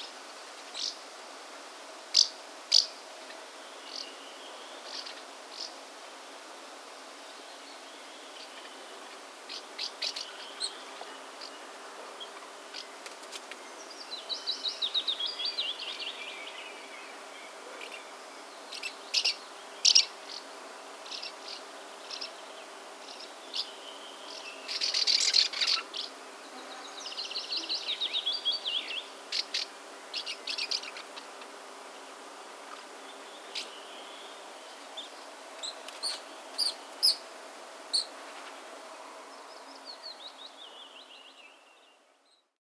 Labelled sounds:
Common House Martin (Delichon urbicum)